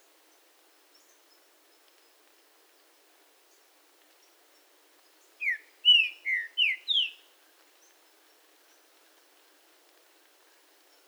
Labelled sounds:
Green-winged Saltator (Saltator similis)
- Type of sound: song